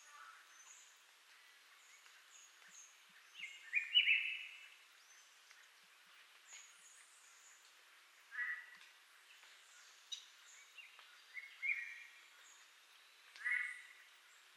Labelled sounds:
Yellow Grosbeak (Pheucticus chrysopeplus)
- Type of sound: song